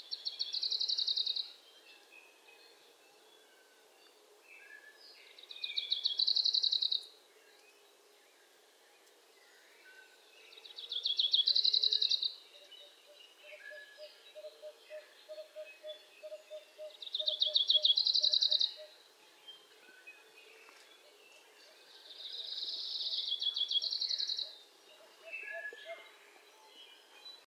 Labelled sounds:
Whiskered Screech Owl (Megascops trichopsis)
- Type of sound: song
- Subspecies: trichopsis
- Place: Reserva de la Chara Pinta (Tufted Jay Preserve), Sinaloa, Mexico
- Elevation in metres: 2100
- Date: 2019-04-21 06:18
- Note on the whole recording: 'morse code' type vocalizations but loud other birds; more than one bird; subspecies based on HBW range of "about Durango" south (versus aspersus from Sonora and Chihuahua north)